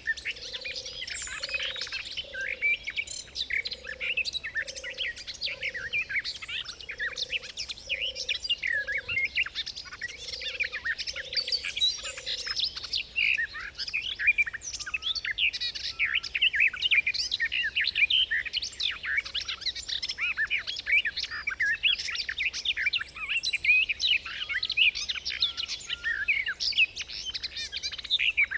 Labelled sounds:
Garden Warbler (Sylvia borin)
- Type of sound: song